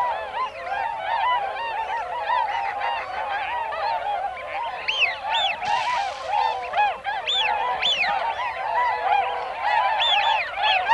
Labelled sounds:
Tundra Swan (Cygnus columbianus)
- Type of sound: call